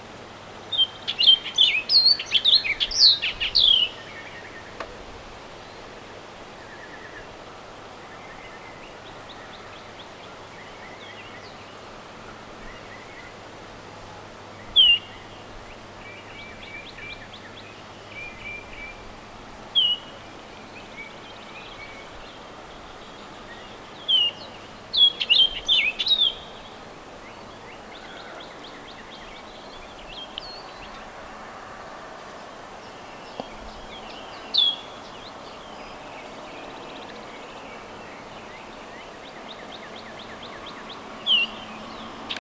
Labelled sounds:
Orchard Oriole (Icterus spurius)
- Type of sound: song
- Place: Cabin in the Pines, Pittsview, Russell County, Alabama, United States
- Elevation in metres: 90
- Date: 2016-04-28 11:00